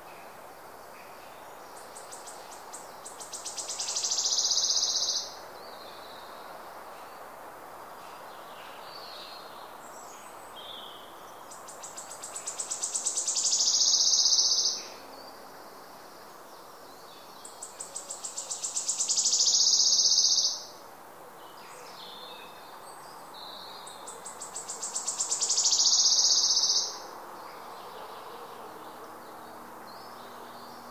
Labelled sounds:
Wood Warbler (Phylloscopus sibilatrix)
- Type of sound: song